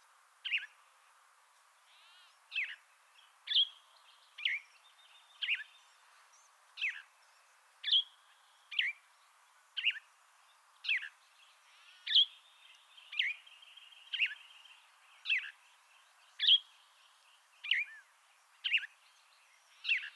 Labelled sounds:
Grey Vireo (Vireo vicinior)
- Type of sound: song